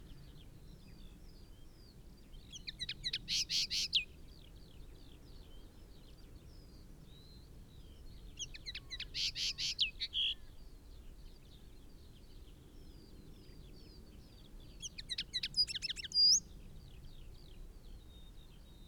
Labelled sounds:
Common Linnet (Linaria cannabina)
- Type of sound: song
- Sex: male
- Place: Ryedale District (near Helperthorpe), North Yorkshire, England, United Kingdom
- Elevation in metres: 80
- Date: 2014-05-06 07:10